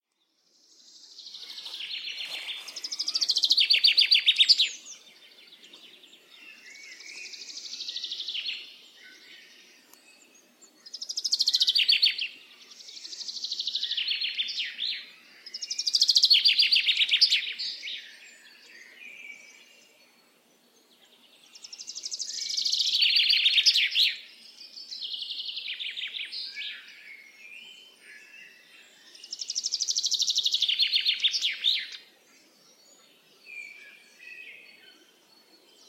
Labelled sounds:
Common Chaffinch (Fringilla coelebs)
- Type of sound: song
- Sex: male
- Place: Gmina Kłaj, Wieliczka County, Lesser Poland Voivodeship, Poland
- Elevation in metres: 200
- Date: 2014-03-23 07:30